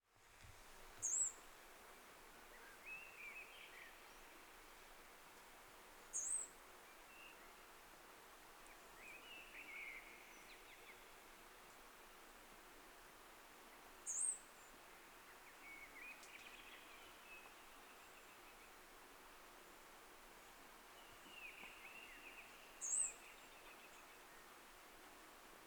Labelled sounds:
Madeira Firecrest (Regulus madeirensis)
- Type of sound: call
- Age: adult
- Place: Ilha (near Santana), Madeira, Portugal
- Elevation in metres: 1100
- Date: 2022-08-25 10:30
- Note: Calls of firecrest. Habitat: laurisilva forest